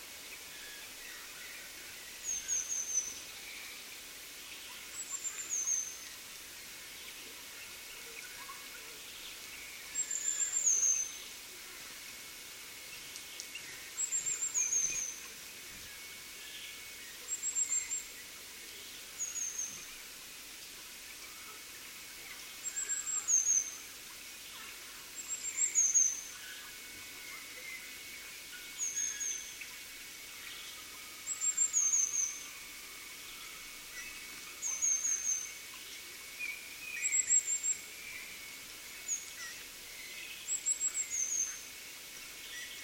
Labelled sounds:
Eurasian Blue Tit (Cyanistes caeruleus)